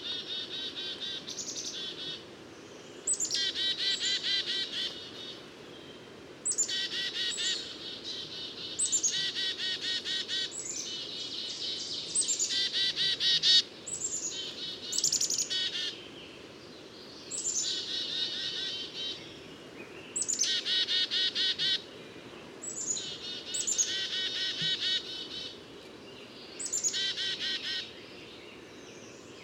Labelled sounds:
Black-capped Chickadee (Poecile atricapillus)